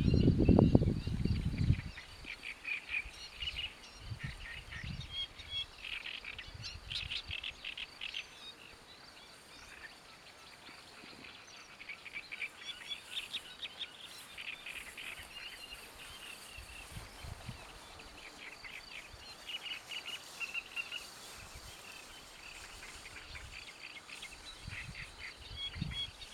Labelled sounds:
Great Reed Warbler (Acrocephalus arundinaceus)
- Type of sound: song